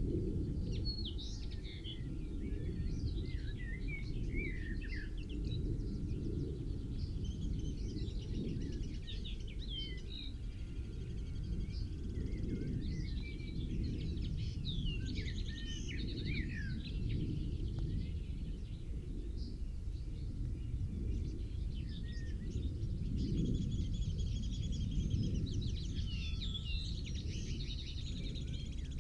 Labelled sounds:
Common Blackbird (Turdus merula)